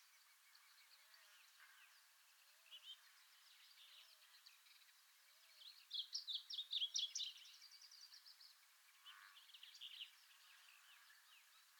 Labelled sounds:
Varied Bunting (Passerina versicolor)
- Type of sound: subsong